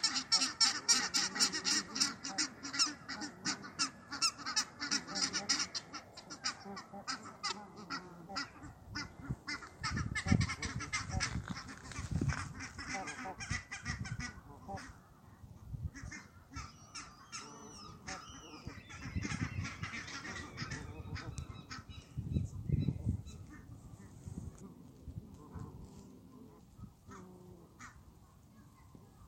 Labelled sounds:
Barnacle Goose (Branta leucopsis)
- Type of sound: call